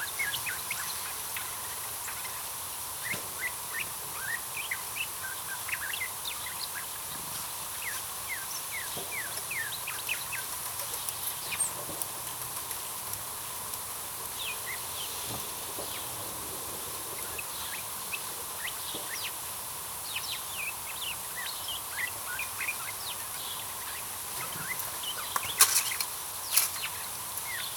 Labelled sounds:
Northern Cardinal (Cardinalis cardinalis)
- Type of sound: subsong